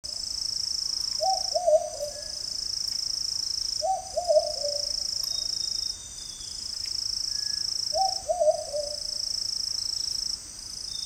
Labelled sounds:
Plumbeous Pigeon (Patagioenas plumbea)
- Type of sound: song
- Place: Centro de Investigación y Conservación de Río Los Amigos (CICRA), Peru
- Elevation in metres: 260
- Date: 2018-08-11 14:30